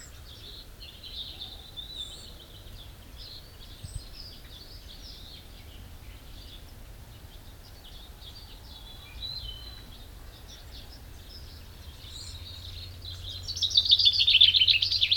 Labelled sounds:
Common Chaffinch (Fringilla coelebs)